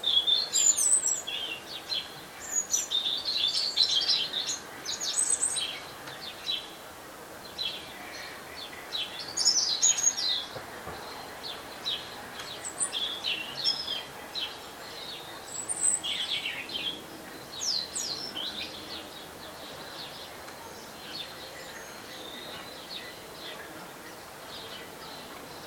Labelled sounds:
European Robin (Erithacus rubecula)
- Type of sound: song